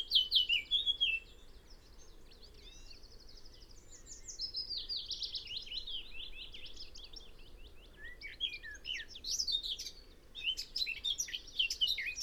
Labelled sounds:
Willow Warbler (Phylloscopus trochilus)
- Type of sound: song